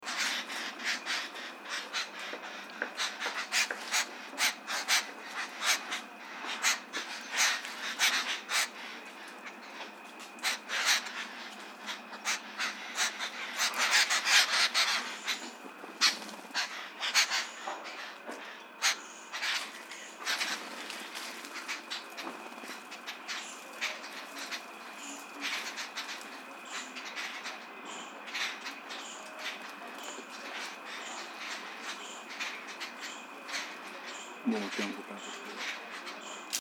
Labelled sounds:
Jungle Babbler (Argya striata)
- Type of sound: call
- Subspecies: sindiana
- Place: gir national park gujarat india, India
- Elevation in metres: 160
- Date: 2013-01-27 18:00
- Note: A group of about 20 birds feeding calls...same birds as on XC149693